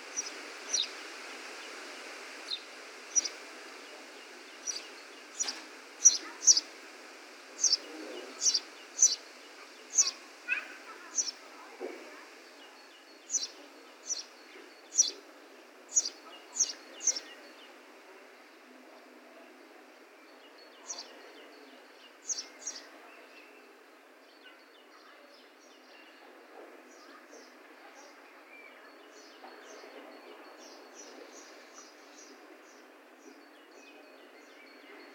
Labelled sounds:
House Sparrow (Passer domesticus)